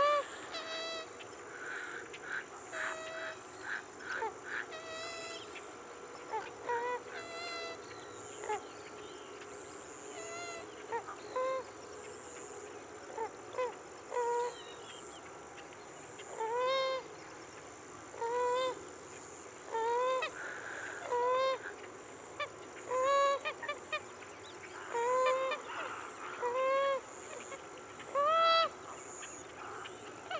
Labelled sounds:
Common Gallinule (Gallinula galeata)
- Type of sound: call